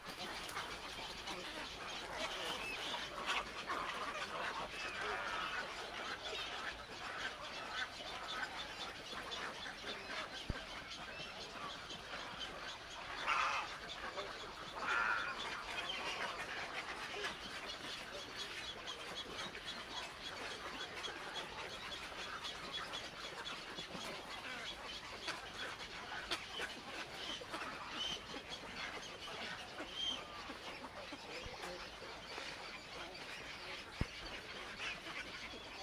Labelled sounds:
Western Cattle Egret (Bubulcus ibis)
- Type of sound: call
- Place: Parc forestier de Hann, Dakar, Senegal
- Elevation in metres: 10
- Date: 2016-06-18 10:30
- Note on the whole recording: Calls from a large colony (mixed with Long-tailed Cormorant (high-pitched calls), Western Reef Heron, Little Egret and Squacco Heron)